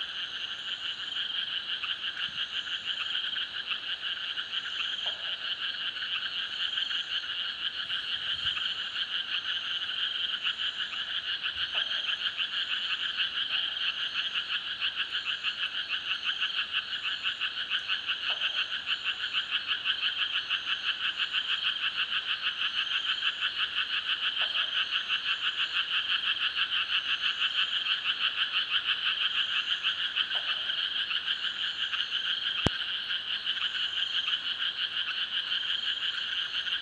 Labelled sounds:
Broad-palmed Frog (Litoria latopalmata)
- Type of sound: advertisement call